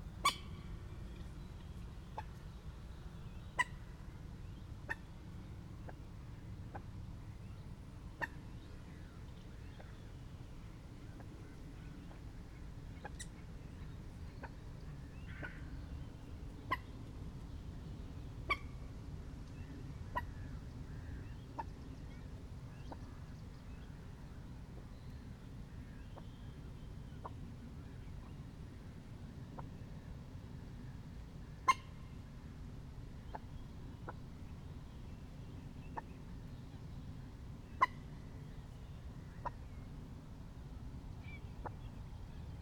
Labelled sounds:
Common Moorhen (Gallinula chloropus)